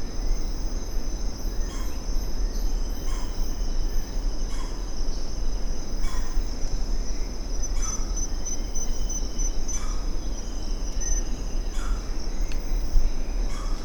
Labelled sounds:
Stresemann's Bristlefront (Merulaxis stresemanni)
- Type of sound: call